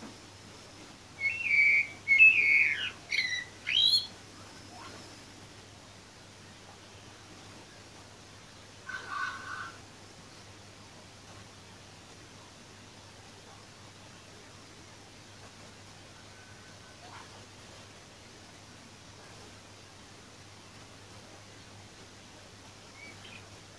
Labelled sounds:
Common Blackbird (Turdus merula)
- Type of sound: song